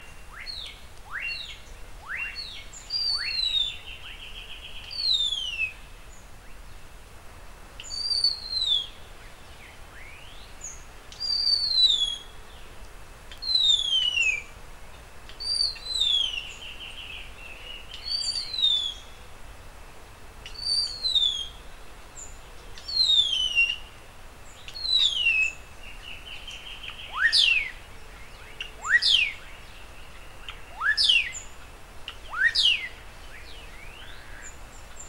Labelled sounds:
Melodious Blackbird (Dives dives)
- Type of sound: song
- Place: Campamento Río Lacandon, Chiapas, Mexico
- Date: 2003-04-08 17:45
- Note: ID certainty 100%. (Archiv. tape 162 side B track 24 seq. A)